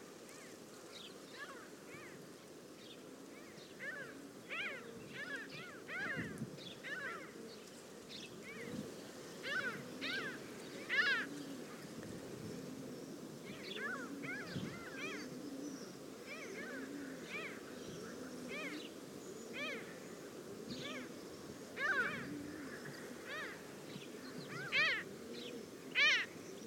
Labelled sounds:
Mediterranean Gull (Ichthyaetus melanocephalus)